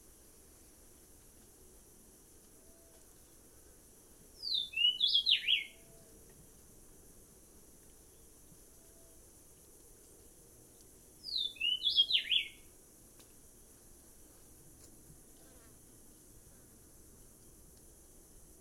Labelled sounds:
Spot-breasted Wren (Pheugopedius maculipectus)
- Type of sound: song